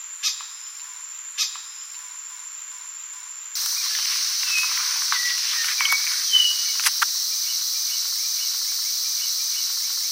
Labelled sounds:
Rennell Fantail (Rhipidura rennelliana)
- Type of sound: call, song
- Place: Rennell and Bellona Province, Solomon Islands
- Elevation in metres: 30
- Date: 2019-08-01 09:00
- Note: Two cuts - first call, then song